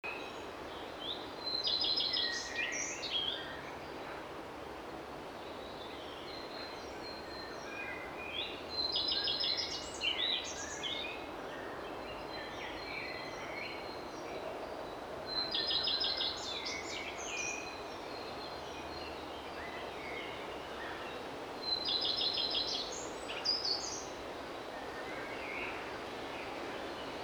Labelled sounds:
Common Redstart (Phoenicurus phoenicurus)
- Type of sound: song
- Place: Warszawa, Wyścigi, Poland
- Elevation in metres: 100
- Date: 2012-05-25 03:45